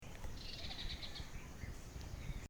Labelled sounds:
Common Iora (Aegithina tiphia)
- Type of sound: call
- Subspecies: humei
- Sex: female
- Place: Ramdara, Pune, Maharashtra, India
- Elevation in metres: 600
- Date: 2014-09-15 12:03